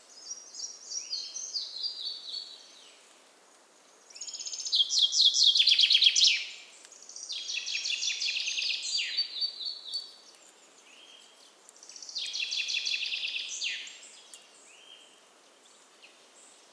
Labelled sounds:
Common Chaffinch (Fringilla coelebs)
- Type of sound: song